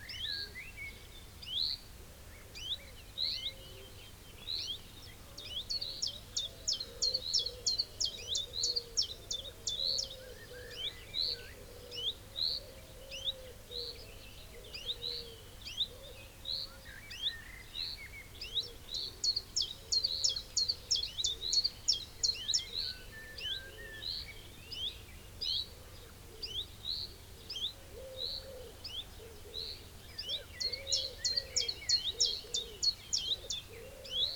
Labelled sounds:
Common Chiffchaff (Phylloscopus collybita)